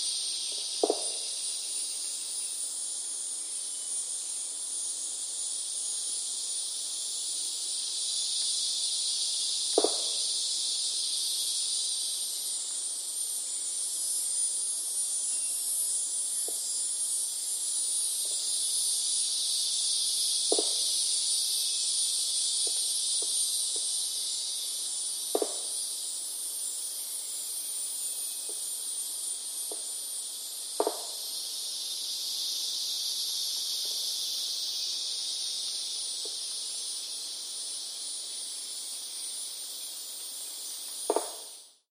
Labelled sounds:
Crimson-bellied Woodpecker (Campephilus haematogaster)
- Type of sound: drumming
- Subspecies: splendens
- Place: Reserva Mangaloma, Pichincha, Ecuador
- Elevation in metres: 850
- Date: 2015-03-16 11:30
- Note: pair drumming